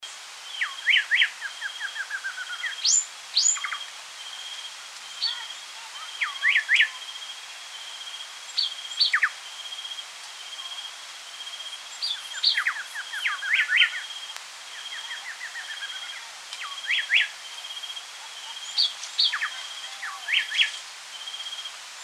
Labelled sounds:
Moustached Wren (Pheugopedius genibarbis)
- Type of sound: song
- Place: Rio Pirai - semi-arid foothills of Andes near Sant, Bolivia
- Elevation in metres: 420
- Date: 1992-01-12 16:42